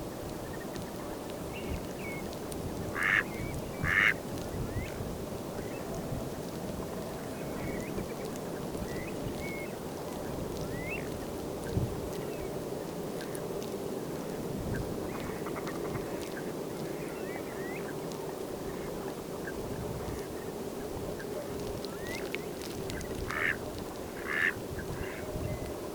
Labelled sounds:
Mallard (Anas platyrhynchos)
- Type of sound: call